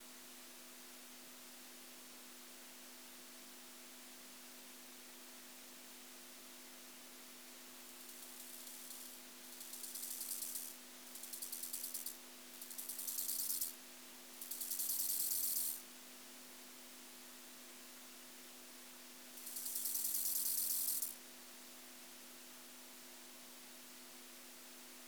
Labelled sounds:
Chorthippus biguttulus
- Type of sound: calling song
- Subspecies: biguttulus
- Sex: male
- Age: adult
- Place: Durmitor, Hybrid F1, Durdevica Tara e.o. (Male) x Piva e.o. (Female), Montenegro
- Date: 1991-07-23
- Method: studio recording